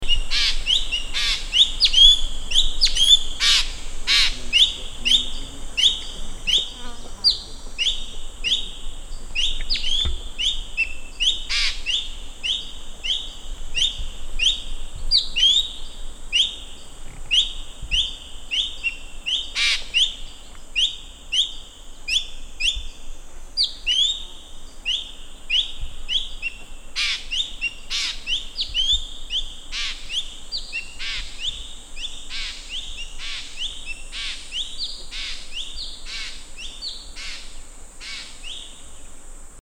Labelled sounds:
Hair-crested Drongo (Dicrurus hottentottus)
- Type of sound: call, song
- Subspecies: brevirostris
- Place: hills near Changqing town, Shaanxi, China
- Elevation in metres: 1400
- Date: 2012-06-24 11:00